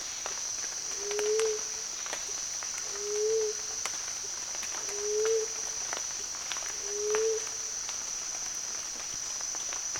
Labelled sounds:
Common Emerald Dove (Chalcophaps indica)
- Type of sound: song